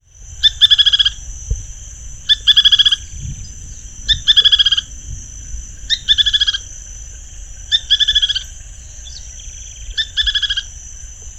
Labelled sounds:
Dark-breasted Spinetail (Synallaxis albigularis)
- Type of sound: song
- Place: Ilha Marchantaria, Amazonas, Brazil
- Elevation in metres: 10
- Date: 2016-11-05 09:00
- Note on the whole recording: Pile of drift wood in a seasonally flooded wet meadow